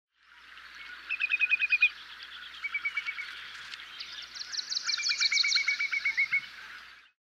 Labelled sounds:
Hudsonian Whimbrel (Numenius hudsonicus)
- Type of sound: call
- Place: Nome, Nome, Alaska, United States
- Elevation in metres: 10
- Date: 2016-05-31 05:30